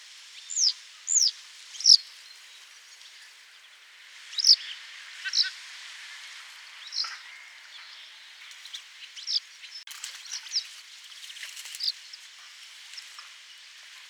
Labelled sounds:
Western Yellow Wagtail (Motacilla flava)
- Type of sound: flight call
- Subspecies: feldegg
- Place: Rogliano, Haute-Corse, Corse, France
- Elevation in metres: 0
- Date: 2019-04-06 07:00